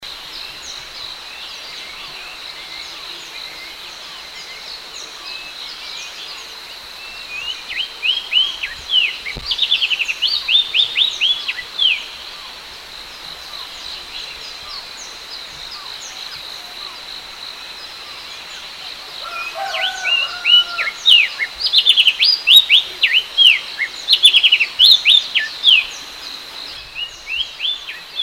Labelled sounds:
Crested White-eye (Heleia dohertyi)
- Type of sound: call, song
- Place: Cibal, Manggarai Timur, Nusa Tenggara Timur, Indonesia
- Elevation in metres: 850
- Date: 2015-06-26 08:30